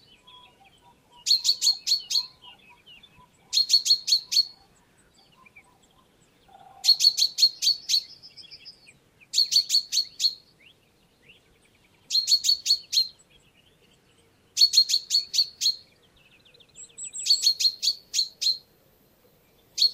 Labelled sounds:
Common Chaffinch (Fringilla coelebs)
- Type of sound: call